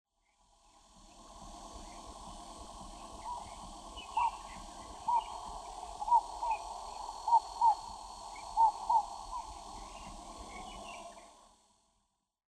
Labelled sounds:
Yellow Bittern (Ixobrychus sinensis)
- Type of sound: call
- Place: Cape Nanhui, China
- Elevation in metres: 0
- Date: 2020-07-01 10:00
- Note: iPhone7 Plus originally ID as Greater Painted-snipe, but the pitch and sonogram is more like Yellow Bittern (XC656036 by ely what at Cape Nanhui)